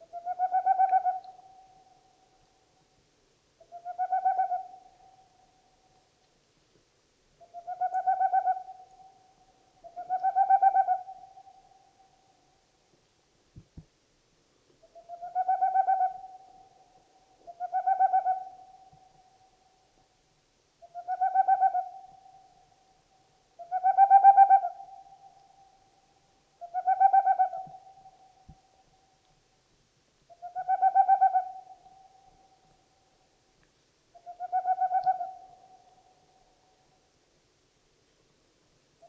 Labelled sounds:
Boreal Owl (Aegolius funereus)
- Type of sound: song